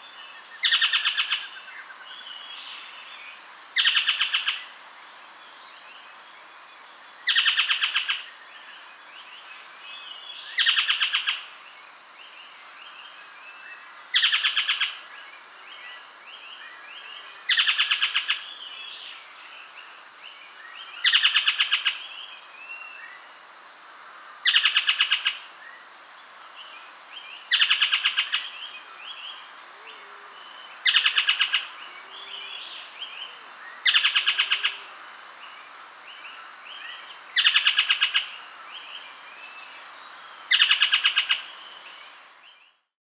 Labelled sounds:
Chiriqui Foliage-gleaner (Automolus exsertus)